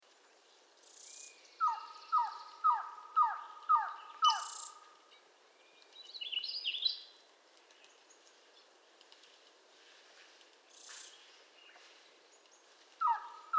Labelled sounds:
Mountain Trogon (Trogon mexicanus)
- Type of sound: song
- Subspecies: clarus
- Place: Reserva de la Chara Pinta (Tufted Jay Preserve), Sinaloa, Mexico
- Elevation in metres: 2000
- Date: 2019-04-20 10:30
- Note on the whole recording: about 10 m up in conifer forest; male; interval shortened at 0:52